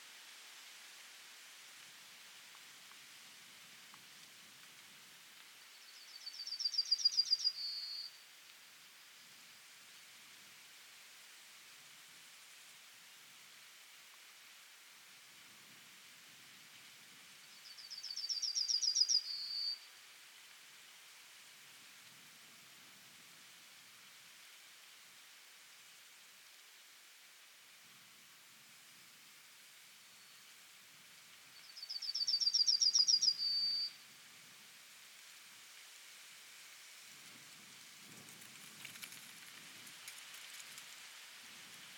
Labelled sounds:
Yellowhammer (Emberiza citrinella)
- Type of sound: song